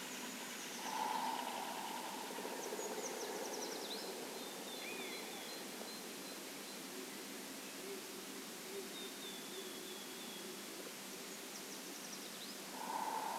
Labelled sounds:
Stock Dove (Columba oenas)